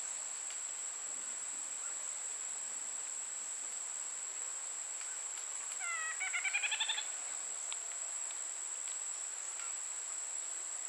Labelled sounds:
Little Cuckoo (Coccycua minuta)